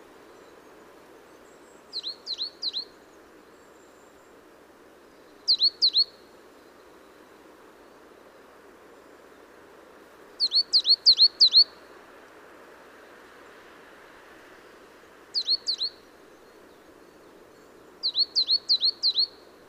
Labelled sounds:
Coal Tit (Periparus ater)
- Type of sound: song